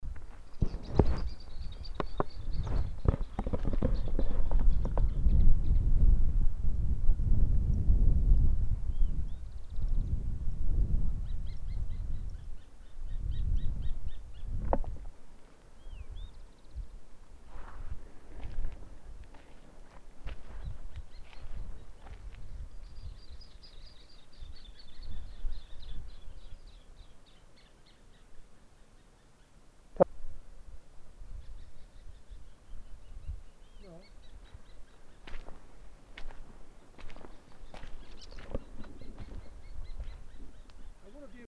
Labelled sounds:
Streak-fronted Thornbird (Phacellodomus striaticeps)
- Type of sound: duet, song
- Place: Argentina A 2 km al SW de Lagunillas, Argentina
- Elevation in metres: 3500
- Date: 2012-02-13 09:00